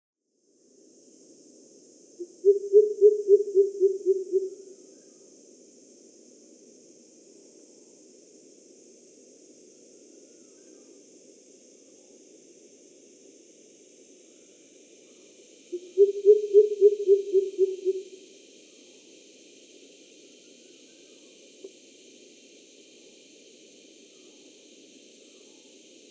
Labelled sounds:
Andaman Coucal (Centropus andamanensis)
- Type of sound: song
- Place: Mount Harriet NP, South Andaman County, Andaman and Nicobar Islands, India
- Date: 2017-04-23 9:30